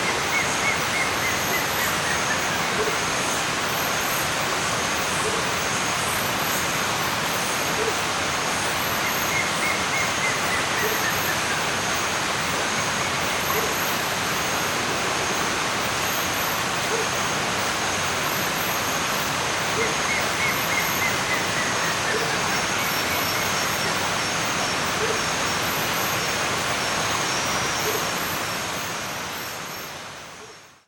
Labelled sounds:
Plain Antvireo (Dysithamnus mentalis)
- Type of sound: song